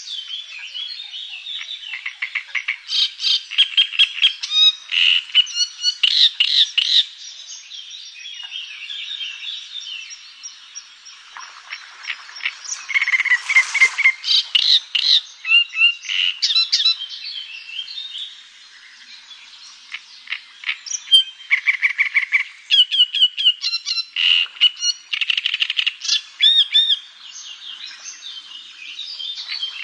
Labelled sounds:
Great Reed Warbler (Acrocephalus arundinaceus)
- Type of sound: song